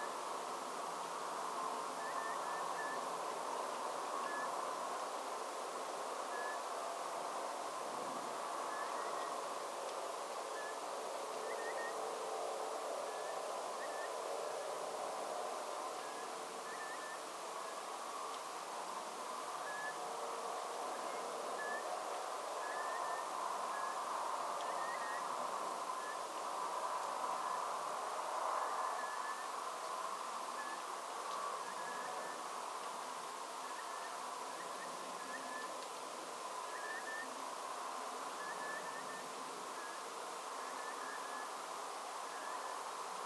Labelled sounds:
Eurasian Curlew (Numenius arquata)
- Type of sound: nocturnal flight call